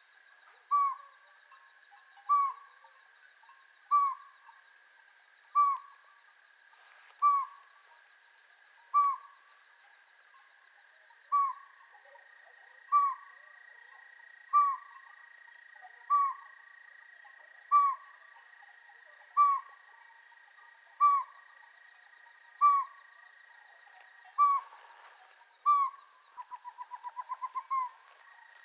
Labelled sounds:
Baja Pygmy Owl (Glaucidium hoskinsii)
- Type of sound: call